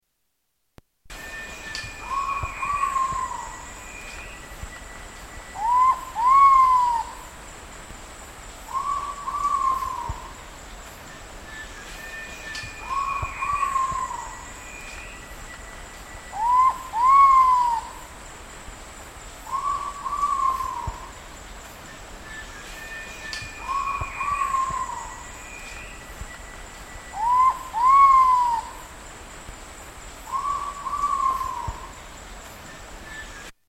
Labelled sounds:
Ivory-breasted Pitta (Pitta maxima)
- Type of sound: birds calling spontaneously to each other
- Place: Sidangoli, Halmahera ?, Indonesia
- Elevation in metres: 2
- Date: 2006-09-06